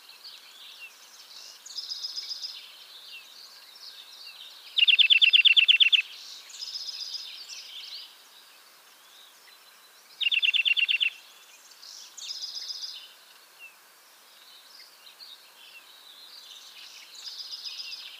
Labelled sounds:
Oak Titmouse (Baeolophus inornatus)